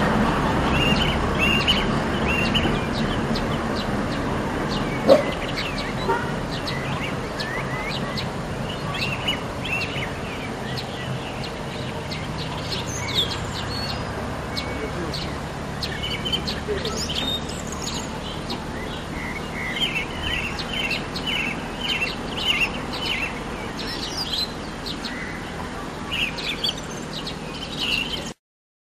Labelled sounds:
Song Thrush (Turdus philomelos)
- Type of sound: song